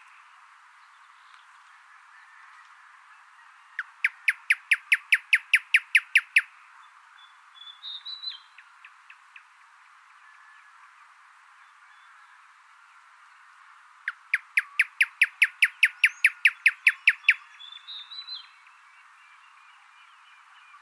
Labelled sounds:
Elegant Crescentchest (Melanopareia elegans)
- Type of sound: song